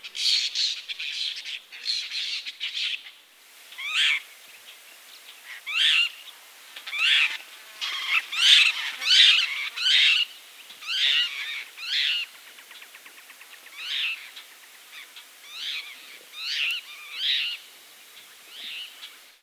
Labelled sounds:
Apostlebird (Struthidea cinerea)
- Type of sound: call
- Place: Eulo Bore, Queensland, Australia
- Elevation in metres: 190
- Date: 2016-09-05 10:30